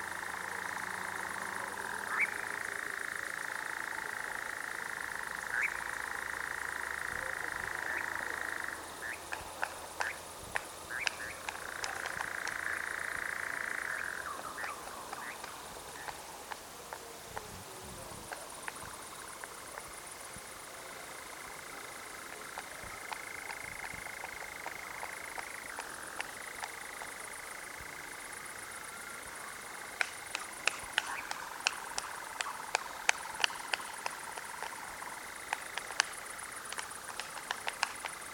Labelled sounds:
European Nightjar (Caprimulgus europaeus)
- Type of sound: song